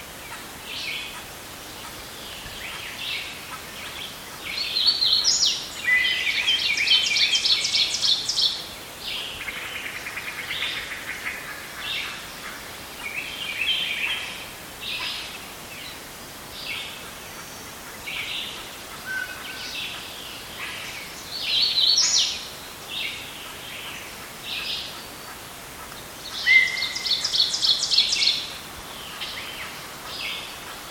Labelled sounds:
Ovenbird (Seiurus aurocapilla)
- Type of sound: song